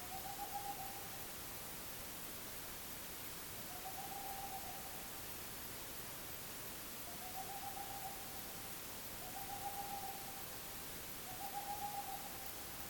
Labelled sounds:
Boreal Owl (Aegolius funereus)